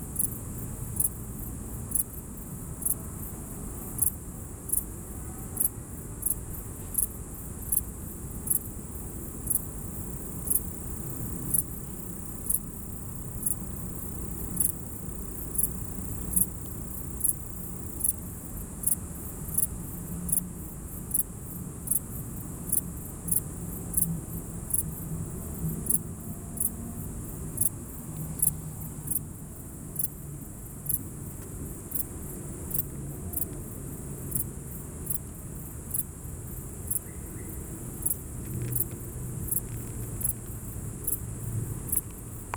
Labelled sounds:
Dark Bush-cricket (Pholidoptera griseoaptera)
- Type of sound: calling song